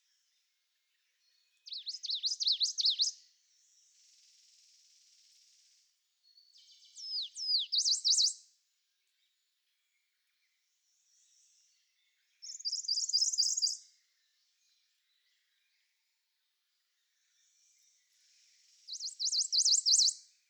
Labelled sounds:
Ijima's Leaf Warbler (Phylloscopus ijimae)
- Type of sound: song